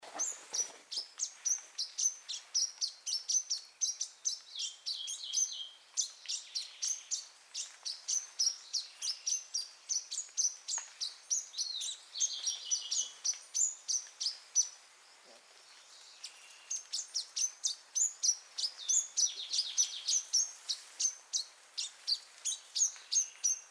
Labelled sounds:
Plushcap (Catamblyrhynchus diadema)
- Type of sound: song
- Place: Carpish Tunnel track, Huanuco, Peru
- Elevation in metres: 2700
- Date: 2012-06-08 07:00
- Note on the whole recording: Response to playback from a bird moving actively among perches about 4-7m up in second growth cloudforest with chusquioid bamboo. Photo: